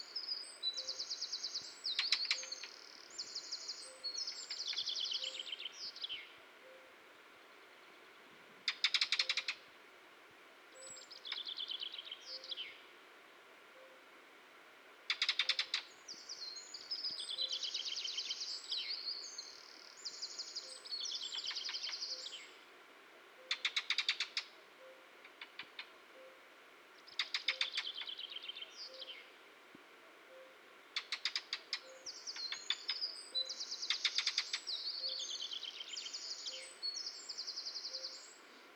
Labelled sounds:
Ring Ouzel (Turdus torquatus)